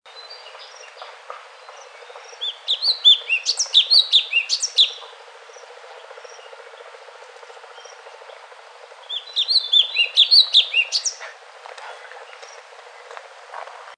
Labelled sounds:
Orange-bellied Leafbird (Chloropsis hardwickii)
- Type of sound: song
- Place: track to Yay Ayekan reservoir, near Kalaw, Myanmar
- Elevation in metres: 1500
- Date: 2018-04-11 16:30